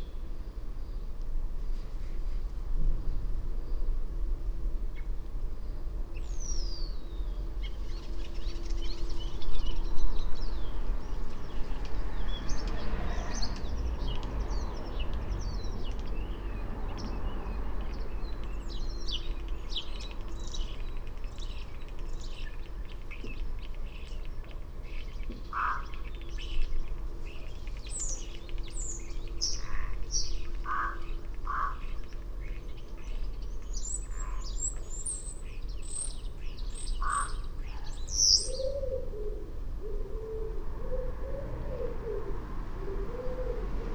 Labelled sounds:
Common Starling (Sturnus vulgaris)
- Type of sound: song